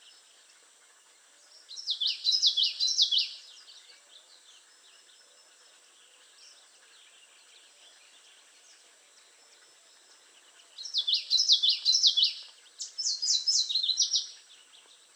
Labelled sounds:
Common Yellowthroat (Geothlypis trichas)
- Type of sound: song